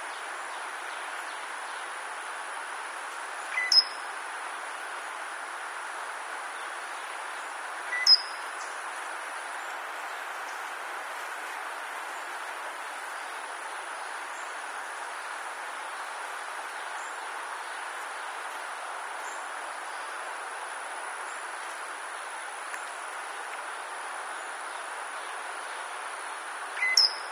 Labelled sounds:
Loggerhead Shrike (Lanius ludovicianus)